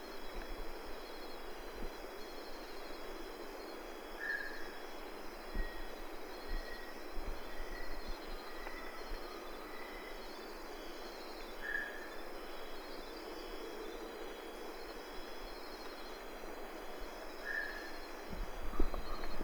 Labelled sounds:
Brown Tinamou (Crypturellus obsoletus)
- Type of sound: song